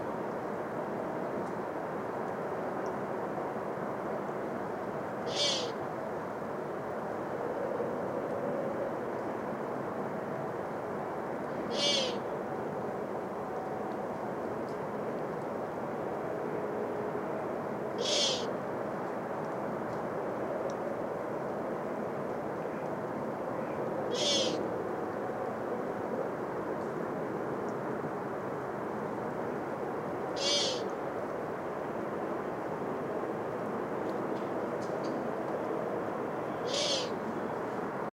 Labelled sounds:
Long-eared Owl (Asio otus)